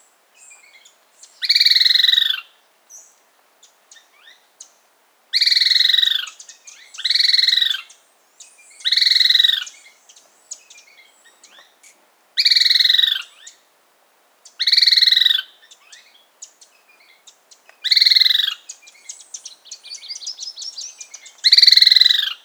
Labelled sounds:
Perija Tapaculo (Scytalopus perijanus)
- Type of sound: song